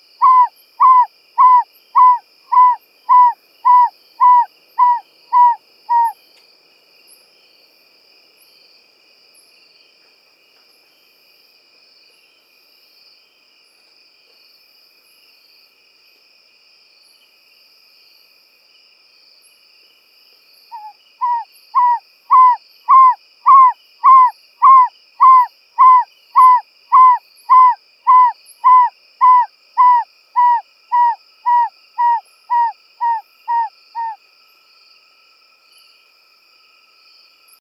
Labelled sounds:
African Barred Owlet (Glaucidium capense)
- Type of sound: song